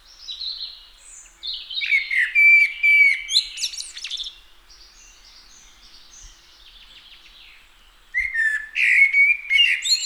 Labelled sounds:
Common Blackbird (Turdus merula)
- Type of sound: song